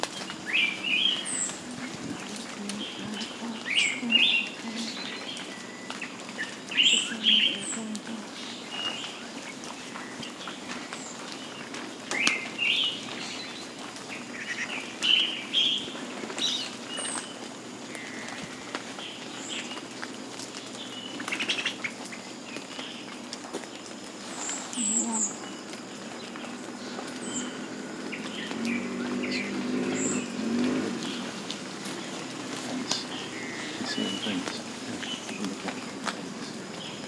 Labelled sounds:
Brown-headed Thrush (Turdus chrysolaus)
- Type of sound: call, song
- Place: Jinshan Youth Center, Jinshan District, New Taipei City, Taiwan
- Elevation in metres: 30
- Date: 2019-04-11 06:07
- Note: About 20m I saw the Pale Thrush flew away, but it sounds like Brown-headed Thrush.... Not familiar with this thrushes. Tascam DR100 MKIII + RODE NTG3